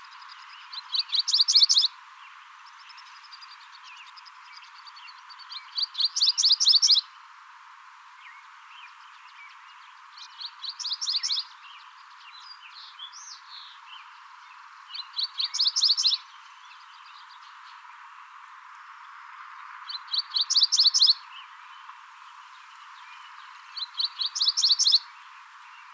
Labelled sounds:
MacGillivray's Warbler (Geothlypis tolmiei)
- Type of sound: song
- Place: Hinsdale County, Colorado, United States
- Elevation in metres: 2400
- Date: 2005-06-26 10:30